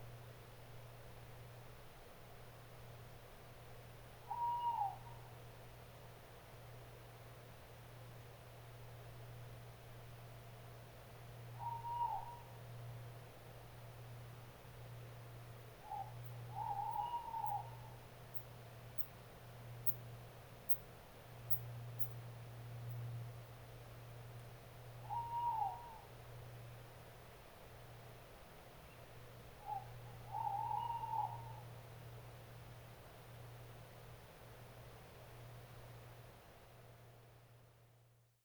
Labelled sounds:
Tawny Owl (Strix aluco)